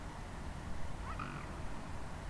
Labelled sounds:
Mute Swan (Cygnus olor)
- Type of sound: call
- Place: Ambazac, Haute-Vienne, Nouvelle-Aquitaine, France
- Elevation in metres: 380
- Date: 2021-04-23 22:15